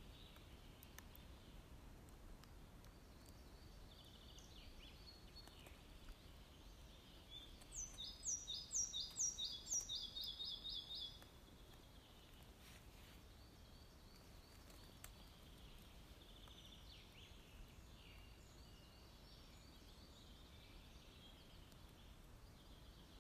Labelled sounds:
Red-breasted Flycatcher (Ficedula parva)
- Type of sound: song